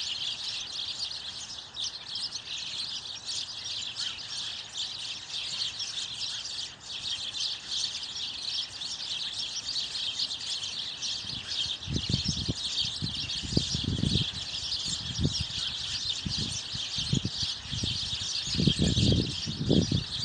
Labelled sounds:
House Sparrow (Passer domesticus)
- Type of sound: song